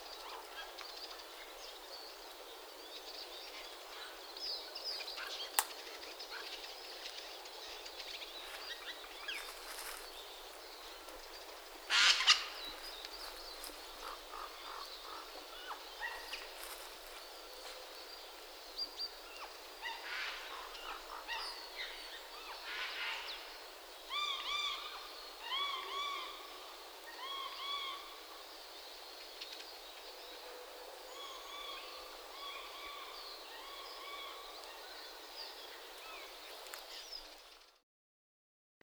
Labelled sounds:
Eurasian Jay (Garrulus glandarius)
- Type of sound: call